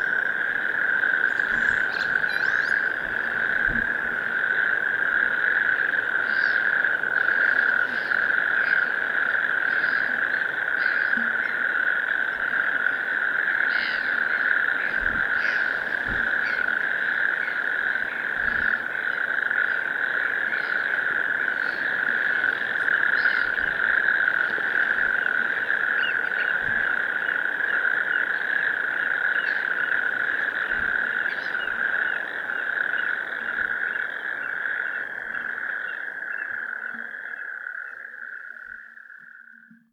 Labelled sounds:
Natterjack Toad (Epidalea calamita)